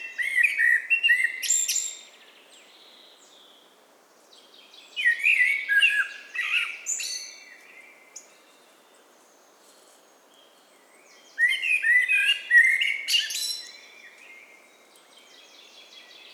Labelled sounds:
Common Blackbird (Turdus merula)
- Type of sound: song